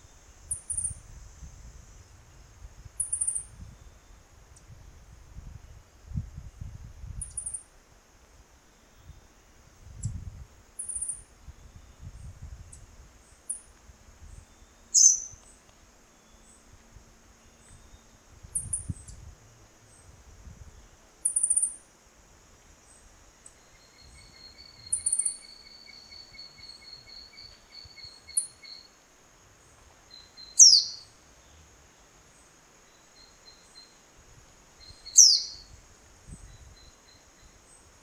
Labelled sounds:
Bay-headed Tanager (Tangara gyrola)
- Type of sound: alarm call, call
- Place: San Lorenzo, Tarrazu, San José, Costa Rica
- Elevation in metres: 600
- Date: 2020-05-09 10:30